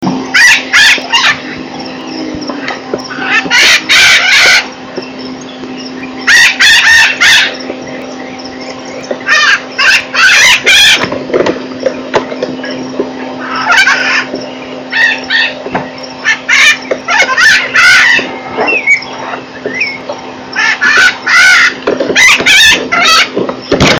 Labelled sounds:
Red-shouldered Macaw (Diopsittaca nobilis)
- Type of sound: call, song
- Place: Caçu, Goiás, Brazil
- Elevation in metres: 524
- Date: 2008-03-10 07:00